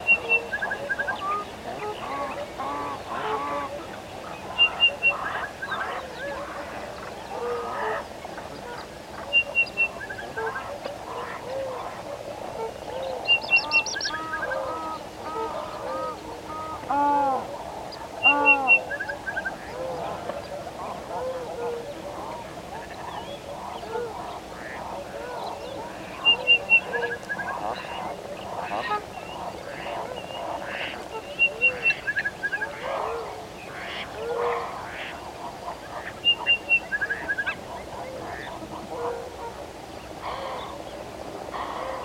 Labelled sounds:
Bokmakierie (Telophorus zeylonus)
- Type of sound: song
- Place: Emthanjeni Local Municipality, Bo-Karoo, Northern Cape, South Africa
- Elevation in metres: 1300
- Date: 2020-10-15 05:30